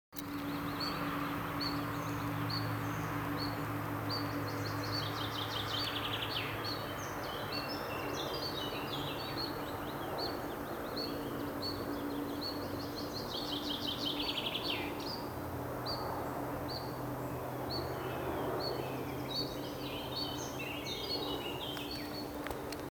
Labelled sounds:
Common Chiffchaff (Phylloscopus collybita)
- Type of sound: call
- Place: Wahner Heide, near Cologne, Germany
- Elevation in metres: 100
- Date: 2011-05-30 20:30
- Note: bird witnessed giving call on two separate days, at least once while carrying food, so probably near nest. Unusual call. Otherwise local birds call with standard 'hweet'